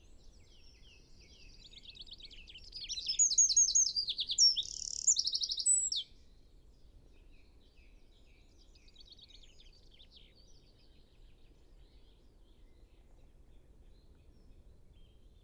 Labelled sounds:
Eurasian Wren (Troglodytes troglodytes)
- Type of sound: song
- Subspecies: troglodytes
- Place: Ryedale District, (near West Lutton), North Yorkshire, England, United Kingdom
- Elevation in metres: 100
- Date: 2019-04-16 06:39